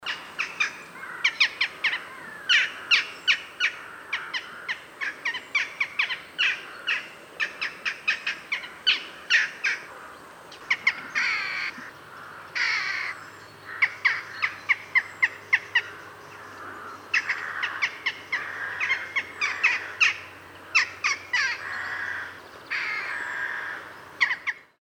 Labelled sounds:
Western Jackdaw (Coloeus monedula)
- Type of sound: call
- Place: Fontaine-Française, Côte-d'Or, Bourgogne Franche-Comté, France
- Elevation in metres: 220
- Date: 2009-10-25 09:30